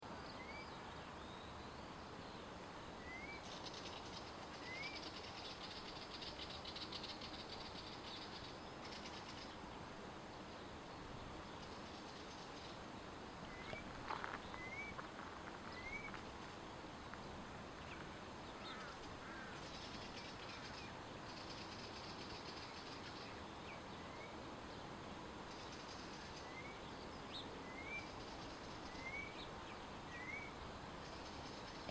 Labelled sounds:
Crested Shriketit (Falcunculus frontatus)
- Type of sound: call
- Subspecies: frontatus
- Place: Point Wilson, Victoria, Australia
- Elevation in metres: 10
- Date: 2015-09-19 13:30
- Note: A bird calling from a stand of trees along a road. It sounds a bit like a Crested Shrike-tit but I wasn't able to see the bird